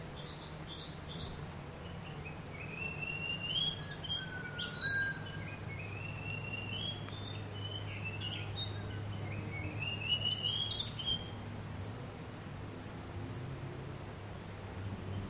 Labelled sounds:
Russet-crowned Warbler (Myiothlypis coronata)
- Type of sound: song
- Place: San Juan de Pasto, Corregimiento de Daza, Nariño, Colombia
- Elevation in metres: 2800
- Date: 2005-10-21 8:35